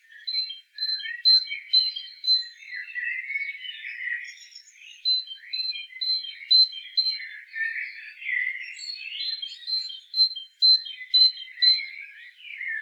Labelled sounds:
Great Tit (Parus major)
- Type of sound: song